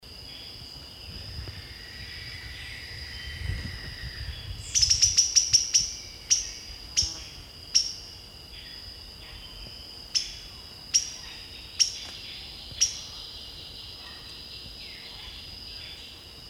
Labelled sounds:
Grey-throated Leaftosser (Sclerurus albigularis)
- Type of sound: call
- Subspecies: propinquus
- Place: Magdalena: San Lorenzo ridge, Sierra Nevada de Santa Marta, Colombia
- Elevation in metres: 1775
- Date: 2007-02-24 17:25
- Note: Humid forest. Krabbe (2008) cut 3. Tape reference: B 288-291